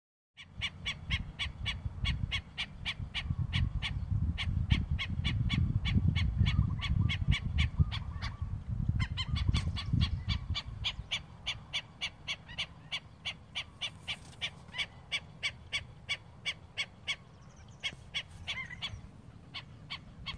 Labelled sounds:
Black-necked Stilt (Himantopus mexicanus)
- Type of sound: call
- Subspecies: knudseni
- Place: Kealia NWR, Kihei, Maui County, Hawaii, United States
- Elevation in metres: 0
- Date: 2016-11-09 08:00